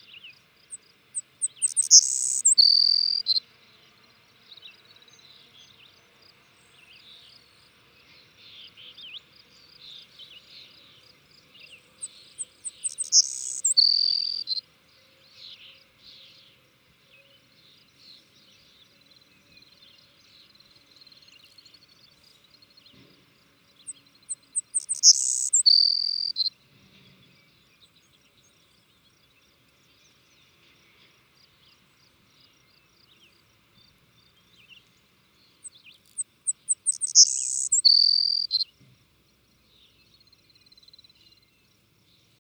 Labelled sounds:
Savannah Sparrow (Passerculus sandwichensis)
- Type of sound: song